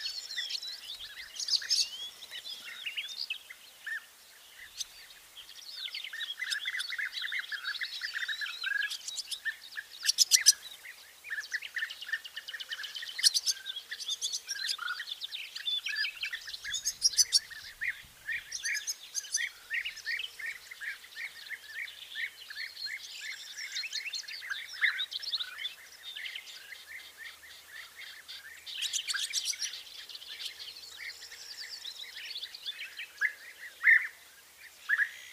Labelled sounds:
European Bee-eater (Merops apiaster)